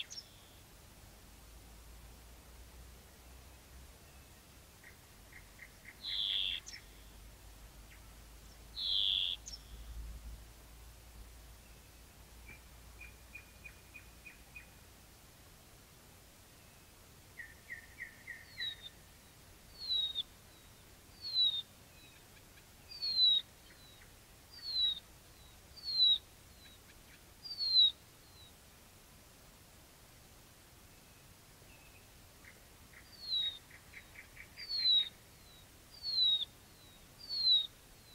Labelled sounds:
Blyth's Reed Warbler (Acrocephalus dumetorum)